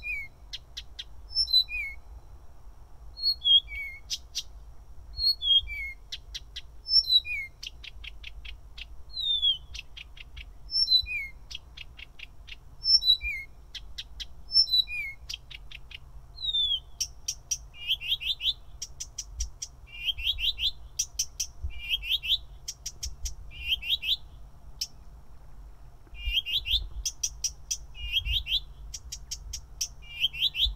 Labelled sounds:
Blyth's Reed Warbler (Acrocephalus dumetorum)